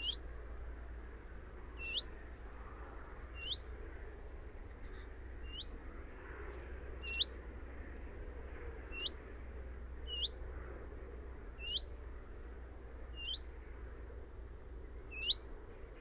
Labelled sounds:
Willow Warbler (Phylloscopus trochilus)
- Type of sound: call